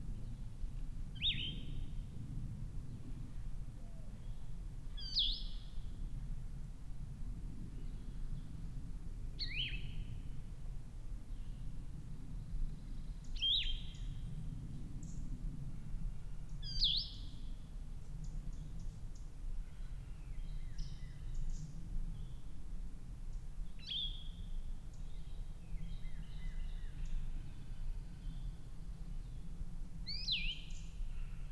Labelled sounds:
Blue-headed Vireo (Vireo solitarius)
- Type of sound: song
- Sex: male
- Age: adult
- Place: FS 258, Bankhead National Forest, Winston County, Alabama, United States
- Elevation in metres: 260
- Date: 2021-03-13 10:00
- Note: Bird singing from pine tree near road